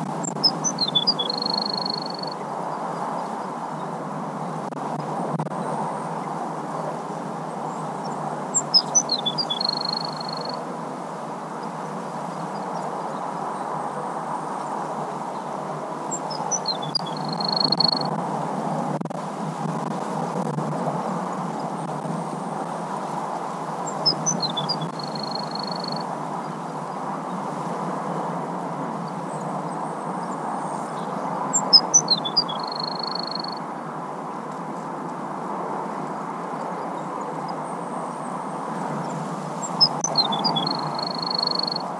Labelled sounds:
Baird's Sparrow (Centronyx bairdii)
- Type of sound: song